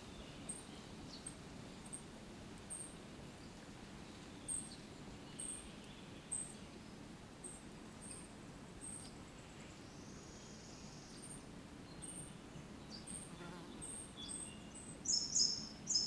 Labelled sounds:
Red-breasted Flycatcher (Ficedula parva)
- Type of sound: song